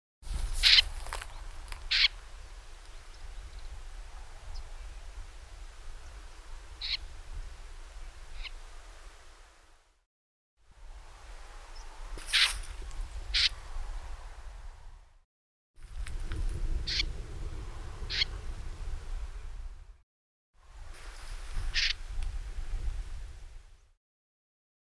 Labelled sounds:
Common Snipe (Gallinago gallinago)
- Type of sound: call, flight call
- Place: Gmina Dzierzgowo, nidzicki, warmińsko-mazurskie, Poland
- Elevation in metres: 130
- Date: 2018-10-19 10:00
- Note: Four different individuals